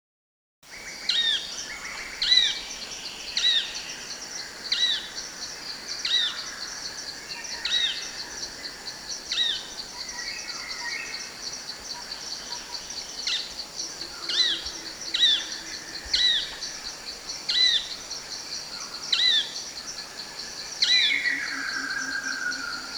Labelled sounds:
Heart-spotted Woodpecker (Hemicircus canente)
- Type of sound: song
- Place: Vietnam Cat Tien National Park, Cochinchina, Vietnam
- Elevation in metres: 370